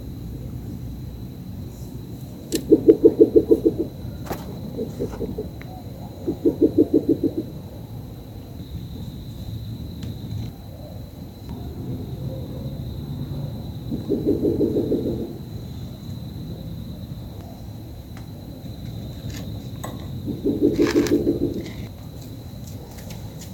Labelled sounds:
Spectacled Owl (Pulsatrix perspicillata)
- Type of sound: duet, song
- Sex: female, male
- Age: adult
- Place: Brasília DF., Brazil
- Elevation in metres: 1000
- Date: 2022-04-11 05:00
- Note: Fazenda Grotão - Planaltina DF - Dia rompendo - Ave vocalizando dentro de grotas com riachos e floresta desigual - Coruja -preta - Coruja-do-mato e Caburé-acanelado na área